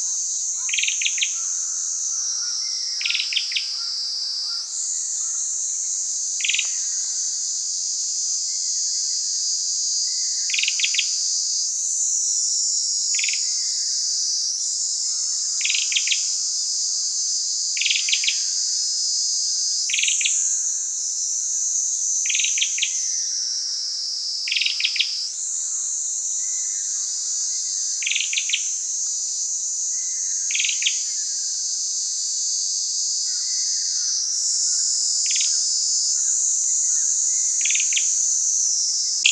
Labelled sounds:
Okinawa Robin (Larvivora namiyei)
- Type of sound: call